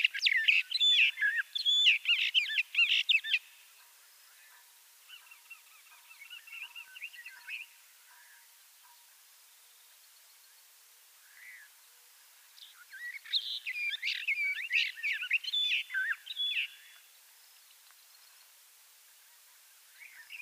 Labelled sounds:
Grey Thrasher (Toxostoma cinereum)
- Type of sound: song